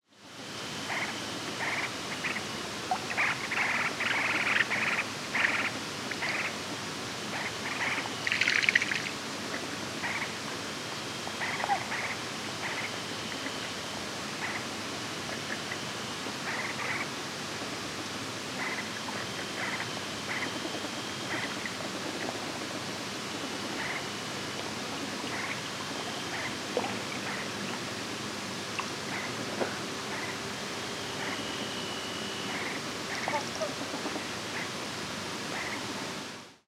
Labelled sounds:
Pink-eared Duck (Malacorhynchus membranaceus)
- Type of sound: call
- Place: Mount Wood Homestead area, Sturt NP, New South Wales, Australia
- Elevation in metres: 130
- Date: 2020-08-28 23:30
- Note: Bubbly, churring calls. Fairly sure this is Pink-eared Duck